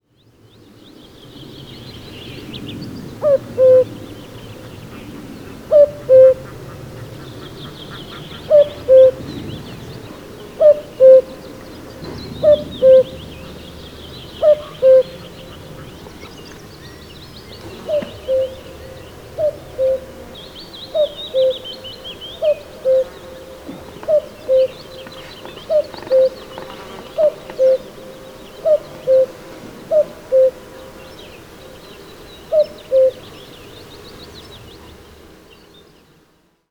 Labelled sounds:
Common Cuckoo (Cuculus canorus)
- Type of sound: song
- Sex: male
- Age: adult
- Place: Bartjärnsbergen, Västervåla, Fagersta Municipality, Västmanlands län, Sweden
- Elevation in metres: 150
- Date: 2021-06-09 10:30